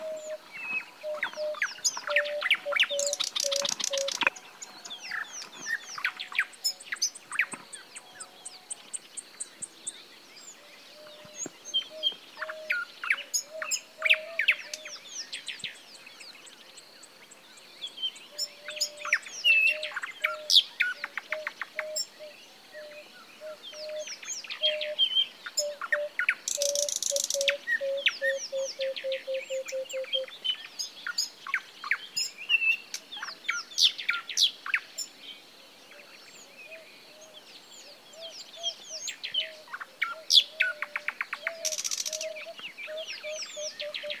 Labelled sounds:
Thrush Nightingale (Luscinia luscinia)
- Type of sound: song
- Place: Makhado (near Louis Trichardt), Far North, Limpopo, South Africa
- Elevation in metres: 850
- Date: 2017-02-20 06:30
- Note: Called from dry riverine bush